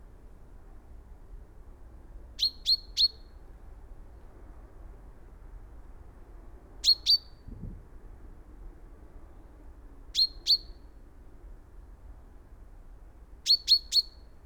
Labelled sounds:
Common Chaffinch (Fringilla coelebs)
- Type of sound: call, song
- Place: Ryedale (near West Lutton), North Yorkshire, England, United Kingdom
- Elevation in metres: 100
- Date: 2015-01-27 08:27